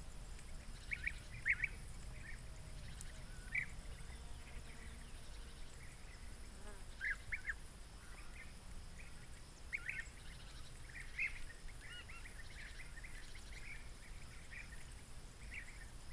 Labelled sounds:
European Bee-eater (Merops apiaster)